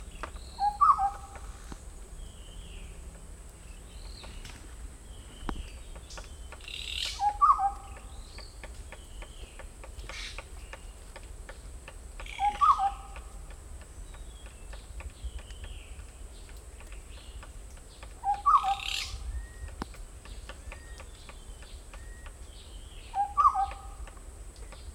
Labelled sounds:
Large Scimitar Babbler (Erythrogenys hypoleucos)
- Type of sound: song
- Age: adult, juvenile
- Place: Huai Mae Phriang (near Huai Mae Priang), Kaeng Krachan District, Phetchaburi, Thailand
- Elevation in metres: 240
- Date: 2023-06-29 10:39